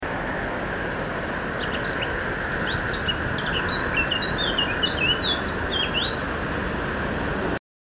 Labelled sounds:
Eurasian Blackcap (Sylvia atricapilla)
- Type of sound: song
- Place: Brugge, West-Vlaanderen, Vlaanderen, Belgium
- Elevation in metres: 0
- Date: 2015-09-13 16:00
- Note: Espécie não identificada